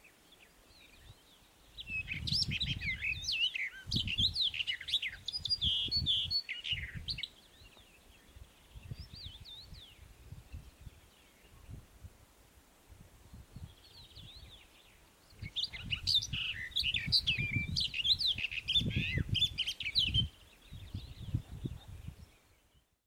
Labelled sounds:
Barred Warbler (Curruca nisoria)
- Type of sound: song